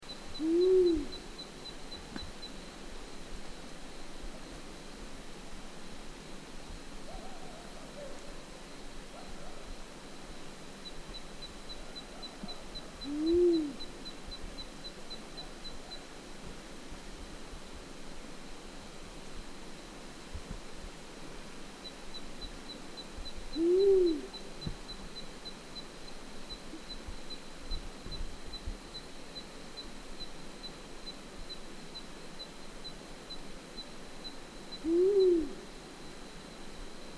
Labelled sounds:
Striped Owl (Asio clamator)
- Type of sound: song
- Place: Guapiara, São Paulo, Brazil
- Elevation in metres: 850
- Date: 2018-05-24 19:00